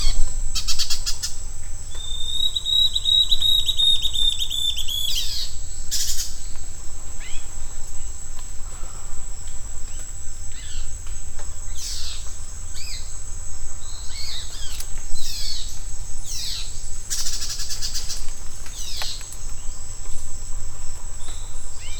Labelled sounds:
Tawny-faced Gnatwren (Microbates cinereiventris)
- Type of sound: call, song
- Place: Pipeline Road, Soberania National Park, Panama
- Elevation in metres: 70
- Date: 2018-10-17 08:14